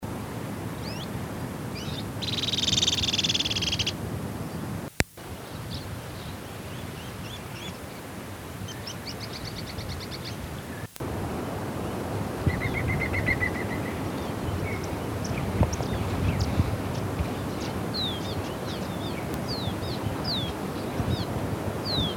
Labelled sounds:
Pied-crested Tit-Tyrant (Anairetes reguloides)
- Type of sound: calls, song?
- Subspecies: reguloides
- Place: Arequipa: upper Chuquibamba area, Peru
- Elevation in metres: 3200
- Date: 1987-05-08
- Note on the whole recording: Bushy slope